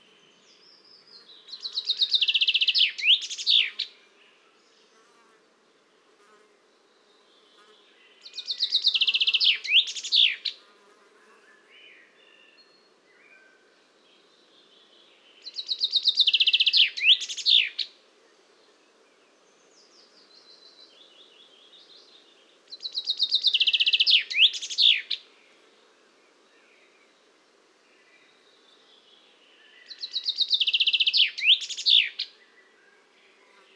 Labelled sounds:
Common Chaffinch (Fringilla coelebs)
- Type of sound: song
- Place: Valles pagasts, Latvia
- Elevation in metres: 40
- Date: 2019-06-10 16:40